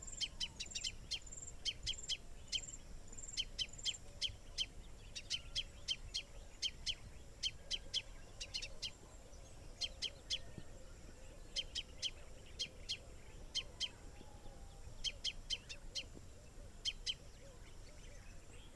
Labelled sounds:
Beautiful Sunbird (Cinnyris pulchellus)
- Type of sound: call
- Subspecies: pulchellus
- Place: Dubreka, marais Dofili, Guinea
- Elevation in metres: 0
- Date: 2022-01-30 08:30
- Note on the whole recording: call from adult male and female type bird